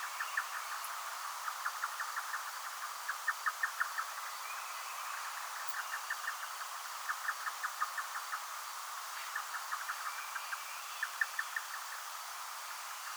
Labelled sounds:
Grey Nightjar (Caprimulgus jotaka)
- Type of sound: song